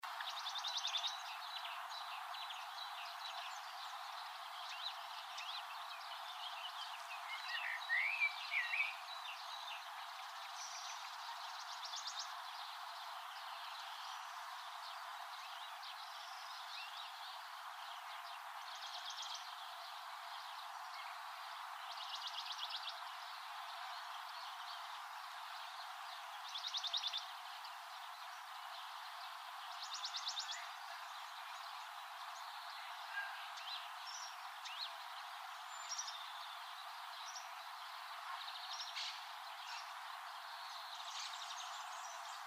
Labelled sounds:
Western Bonelli's Warbler (Phylloscopus bonelli)
- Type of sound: call, song
- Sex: female, male
- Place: parque del alamillo, sevilla, andalucía, Spain
- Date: 2015-04-29
- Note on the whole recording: Es cierto que todos los años se oyen y ven mosquiteros papialbos haciendo escala en sus migraciones en los parques de mi ciudad, pero este año la cantidad de ellos ha sido excepcional. Para mostrarlo aquí tenemos un grupo de varios individuos dispersos, al menos media docena, que se movían, canturreaban y comían en las ramas de un gran grupo de encinas que hay en este parque. las pausas en las que no cantaba ningún individuo durante largo tiempo han sido eliminadas, pero la acción estuvo sucediendo durante horas, y seguramente estuvieron allí días. Además de los mosquteros papialbos cantan muchos otros pájaros, de modo que la grabación se presenta como songscape de la especie. El hábitat es un gran parque periurbano conectado con el río Guadalquivir. La práctica totalidad de su vegetación es autóptona y dispone además de dos buenas lagunas